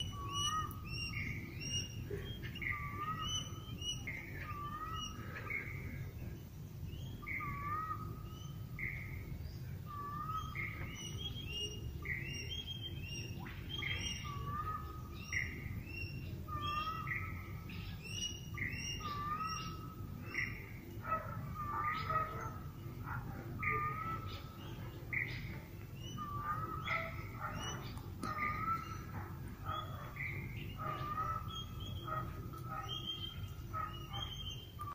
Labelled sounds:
Pacific Koel (Eudynamys orientalis)
- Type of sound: call, song
- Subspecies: cyanocephalus
- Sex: male
- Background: Wonga Pigeon (Leucosarcia melanoleuca)
- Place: Faulconbridge, Blue Mountains City Council, New South Wales, Australia
- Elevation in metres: 480
- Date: 2018-10-13 09:08
- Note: Trimmed quite a bit, but leaving the middle section unedited (at least mostly), so the start and end sound a bit funny, and normalized to -3 dB. Original at XC441643, which includes my mimicry and its responses. Also has an Australian green tree frog at 0:26? Feel free to send me additions for other background subspecies or suggestions